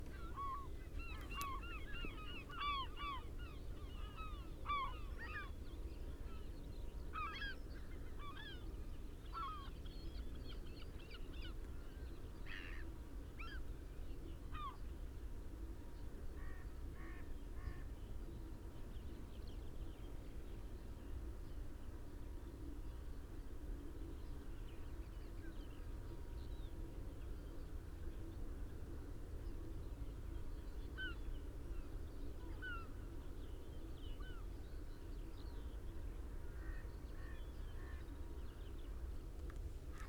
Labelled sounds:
European Herring Gull (Larus argentatus)
- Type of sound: call, flight call
- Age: adult
- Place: Ryedale District, North Yorkshire, England, United Kingdom
- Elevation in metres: 90
- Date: 2021-03-17 07:52
- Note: Herring gull call ... dpa 4060s in parabolic to MixPre3 ... not edited ... background noise